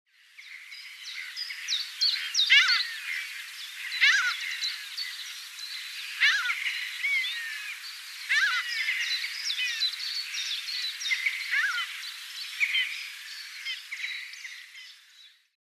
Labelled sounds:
Mediterranean Gull (Ichthyaetus melanocephalus)
- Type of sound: call, flight call
- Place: Biervliet, Terneuzen, Zeeland, Netherlands
- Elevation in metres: 0
- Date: 2011-03-25 15:00
- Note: Braakman